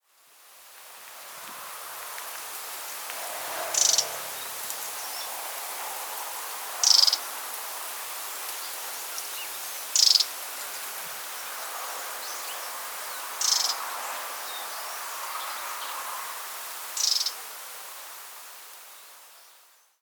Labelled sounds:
Moltoni's Warbler (Curruca subalpina)
- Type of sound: call
- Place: Calafuria, Livorno, Toscana, Italy
- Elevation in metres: 20
- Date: 2018-05-20 11:00